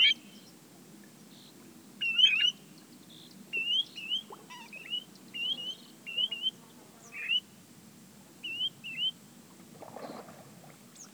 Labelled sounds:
Grey-tailed Tattler (Tringa brevipes)